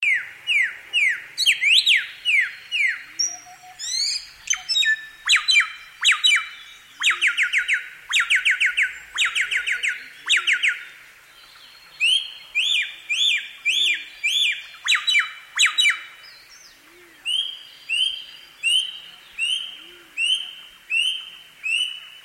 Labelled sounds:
Bare-throated Whistler (Pachycephala nudigula)
- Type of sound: song
- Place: Golo Lusang, Flores, Indonesia
- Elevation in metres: 1400
- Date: 2015-07-31 06:30